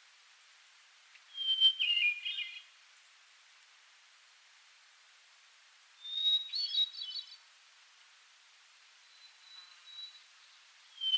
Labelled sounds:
Hermit Thrush (Catharus guttatus)
- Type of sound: song